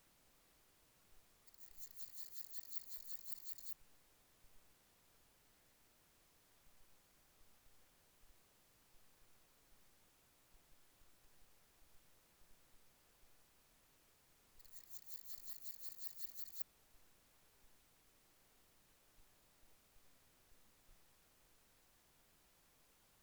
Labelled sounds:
Panaitoliko Greek Bush-cricket (Parnassiana panaetolikon)
- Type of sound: calling song